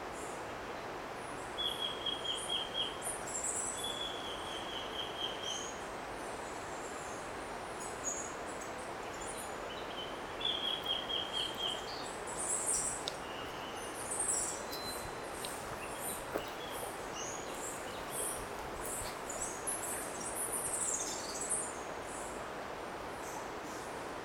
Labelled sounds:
Zeledon's Antbird (Percnostola zeledoni)
- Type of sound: song